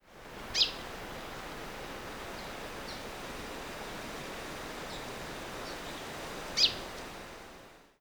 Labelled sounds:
Common Chaffinch (Fringilla coelebs)
- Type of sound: call
- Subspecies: africana
- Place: Oasis de Midès, Tamerza, Tozeur, Tunisia
- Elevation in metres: 360
- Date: 2016-02-20 16:55